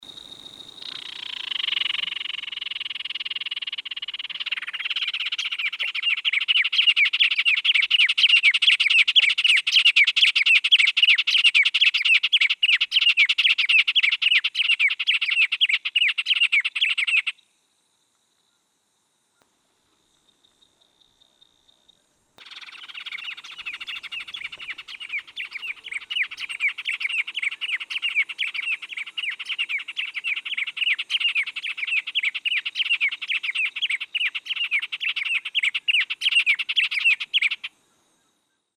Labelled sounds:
White-rumped Tanager (Cypsnagra hirundinacea)
- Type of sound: duet, song
- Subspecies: hirundinacea
- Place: Chapada dos Guimarães. Road to Água Fria., Brazil
- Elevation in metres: 400
- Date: 2000-08-31 08:57
- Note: Cerrado. After playback. On hearing each playback, the pair would fly to a different tree and on alighting would sing this duet, the first bird to land starting a little before the other